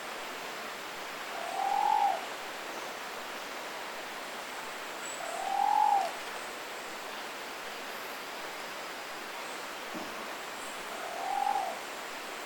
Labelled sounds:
Dusky Pigeon (Patagioenas goodsoni)
- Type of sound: song